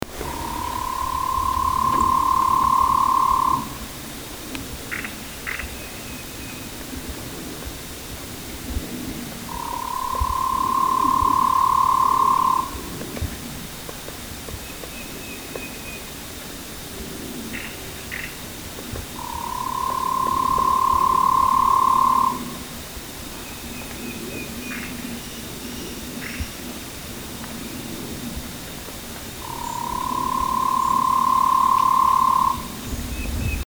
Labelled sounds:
White-breasted Tapaculo (Eleoscytalopus indigoticus)
- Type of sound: song
- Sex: male
- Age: adult
- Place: Sao Jose dos Campos, state of Sao Paulo, Brazil
- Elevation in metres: 700
- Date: 2022-06-19 07:00